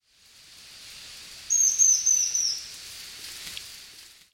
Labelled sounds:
Pin-tailed Manakin (Ilicura militaris)
- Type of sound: song
- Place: Morro Grande-SC (Realengo), Brazil
- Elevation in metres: 480
- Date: 2016-03-03 09:00